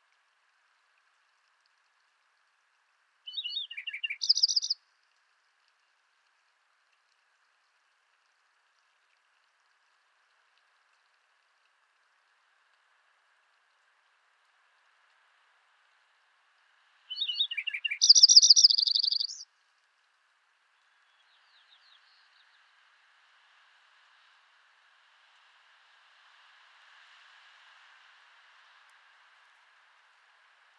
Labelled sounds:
Lincoln's Sparrow (Melospiza lincolnii)
- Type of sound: song